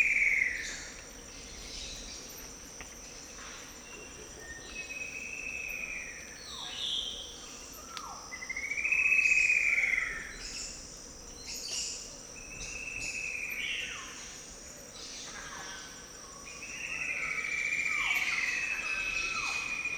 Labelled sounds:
Yellow-billed Kingfisher (Syma torotoro)
- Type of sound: song